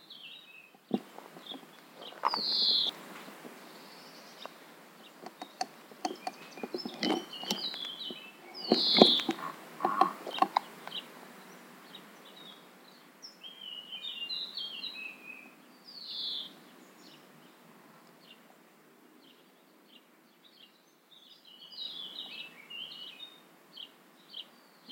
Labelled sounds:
European Greenfinch (Chloris chloris)